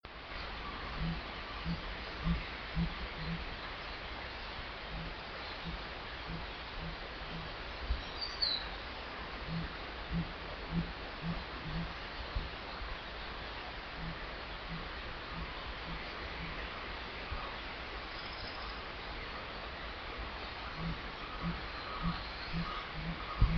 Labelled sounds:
Sooty Grouse (Dendragapus fuliginosus)
- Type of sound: song
- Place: Mount Seymour, Vancouver, Greater Vancouver, British Columbia, Canada
- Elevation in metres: 1000
- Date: 2017-05-25 13:00